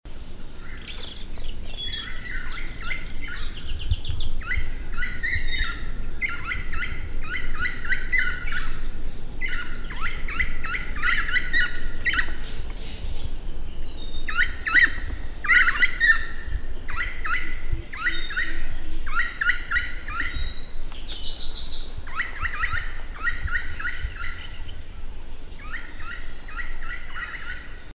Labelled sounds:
Great Slaty Woodpecker (Mulleripicus pulverulentus)
- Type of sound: flight call
- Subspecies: harterti
- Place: Seima Biodiversity Conservation Area - ONP Trail, Cambodia
- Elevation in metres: 150
- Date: 2012-03-19 10:10
- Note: Flying past but not seen so the number of birds not determined (probably at least two birds - this species is usually in small groups)